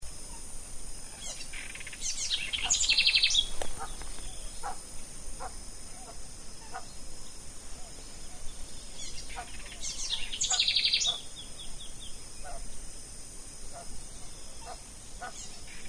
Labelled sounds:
Muscovy Duck (Cairina moschata)
- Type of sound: alarm call
- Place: Alrededores Lago Limon (Itiyuro), Salvador Mazza, Salta, Argentina
- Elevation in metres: 700
- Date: 2013-01-23 11:00